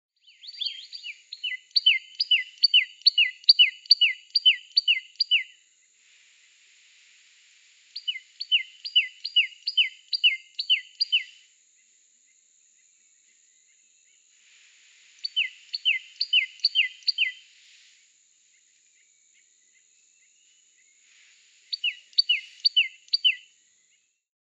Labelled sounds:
Common Tailorbird (Orthotomus sutorius)
- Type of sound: song
- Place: Kitulgala village area, Sri Lanka
- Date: 2016-03-21 10:00